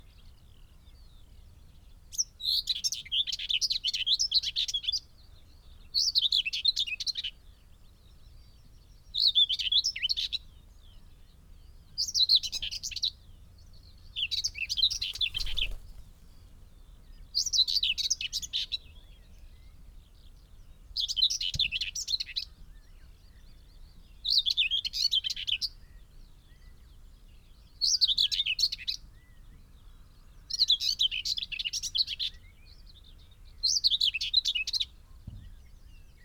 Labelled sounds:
Common Whitethroat (Curruca communis)
- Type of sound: song
- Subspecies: communis
- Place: Ryedale District (near Helperthorpe), North Yorkshire, England, United Kingdom
- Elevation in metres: 80
- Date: 2022-06-13 05:03